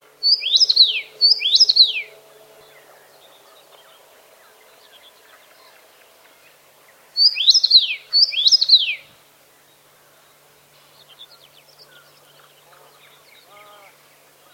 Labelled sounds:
Common Rosefinch (Carpodacus erythrinus)
- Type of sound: song
- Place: Kökar, Åland, Finland
- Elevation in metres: 0
- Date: 2009-06-04 07:00